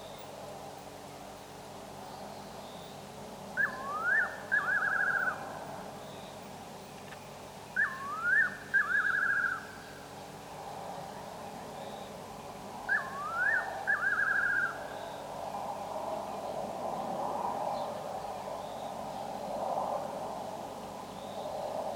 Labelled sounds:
Fiery-necked Nightjar (Caprimulgus pectoralis)
- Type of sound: call